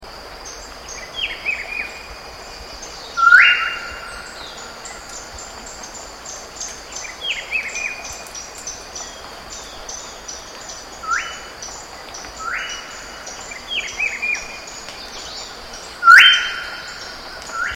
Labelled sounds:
Pale-browed Tinamou (Crypturellus transfasciatus)
- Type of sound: song
- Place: El Caucho, Tumbes reserved zone, Peru
- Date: 2008-06-26 18:00
- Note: many calling before dusk